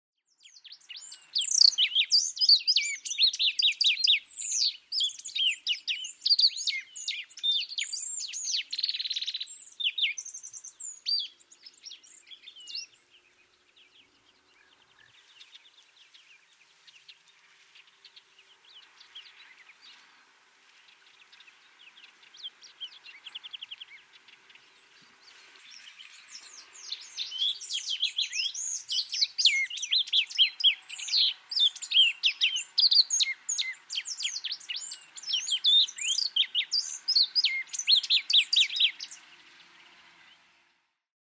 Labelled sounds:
Pale-naped Brushfinch (Atlapetes pallidinucha)
- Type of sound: song
- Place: PNN Sumapáz, laguna de Chisacá, Colombia
- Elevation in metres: 3700
- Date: 2021-11-26 05:30
- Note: Song shortly after dawn in paramo habitat